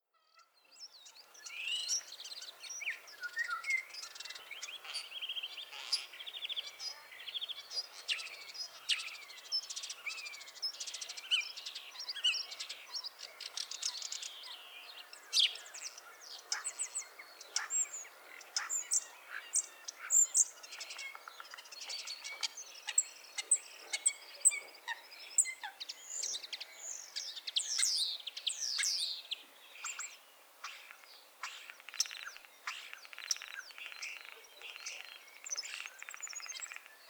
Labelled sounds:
Common Starling (Sturnus vulgaris)
- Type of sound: song
- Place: Neuve-Église, Bas-Rhin, Grand Est, France
- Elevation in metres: 300
- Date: 2017-04-17 18:15
- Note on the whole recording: Unique Starling! They imitations are incredible. I never heard them mimicking a frog 00:57.00, 02:41.50 or a fox 01:22.30, 01:24.50, 04:00.00! Other imitations: Common Oriol 00:03.50, 00:05.00, 02:56.60, Common Buzzard 00:12.00, Little Owl 00:15.20, Fieldfare 00:17.20, House Sparrow 00:19.30, 00:41.60, Chaffinch 00:24.80, Coot 00:26.80, Common Linnet 00:29.25, European Serin 00:37.90, European Goldfinch 00:45.00, White Wagtail 00:55.30, Magpie 01:02.10, Tawny Owl 01:14.10, 03:40.20, Mistle Thrush 01:24.30, 04:13.80, Green Sandpiper and Coal Tit 01:26.40, 03:58.70, Goose and Mallards 01:27.50, 03:57.00, Common Kestrel 01:37.50, 01:48.40, 04:25.50 Barn Swallow 01:41.40, 01:50.50, Western Jackdaw 02:30.50, Hawfinch 03:05.50, Long-tailed Tit 04:59.00